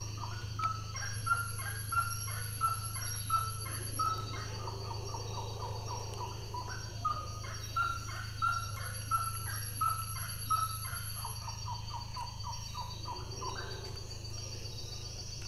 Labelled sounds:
Grey-cowled Wood Rail (Aramides cajaneus)
- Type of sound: song
- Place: Sinchichicta 2, Orellana, Ecuador
- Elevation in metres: 220
- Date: 2014-08-10 05:00